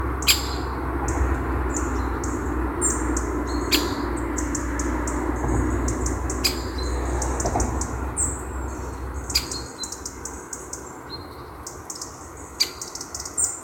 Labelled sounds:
Great Spotted Woodpecker (Dendrocopos major)
- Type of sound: call
- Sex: male
- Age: adult
- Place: Osijek, Osijek Oblast, Osijek-Baranja County, Croatia
- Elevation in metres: 80
- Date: 2021-09-27 11:30